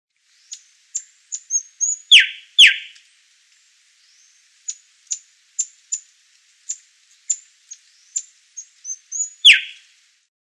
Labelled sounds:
Buff-breasted Wren (Cantorchilus leucotis)
- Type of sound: song, short song
- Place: Lower Rio Caura area, Bolivar 50 -, Venezuela
- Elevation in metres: 100
- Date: 1990-12-28